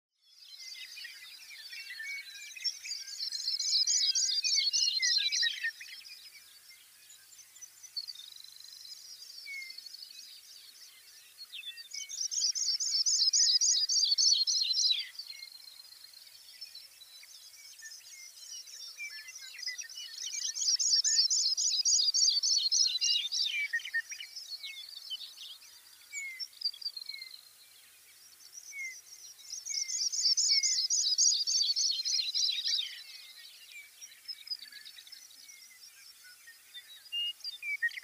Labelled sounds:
Sprague's Pipit (Anthus spragueii)
- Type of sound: flight song
- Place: BLM grasslands, north of Glasgow, Valley County, Montana, United States
- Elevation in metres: 850
- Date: 2015-06-05 08:04